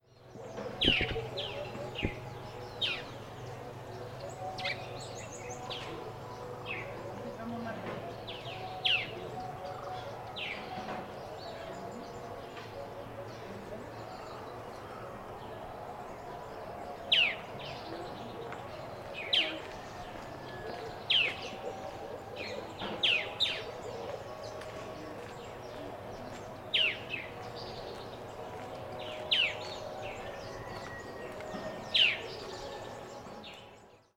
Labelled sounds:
Swainson's Sparrow (Passer swainsonii)
- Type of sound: call
- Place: Haile Resort, Lake Ziway, Ethiopia
- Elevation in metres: 1600
- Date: 2019-04-01 06:30
- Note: Calls from single bird in hedge in resort garden. Same bird as featured in XC473956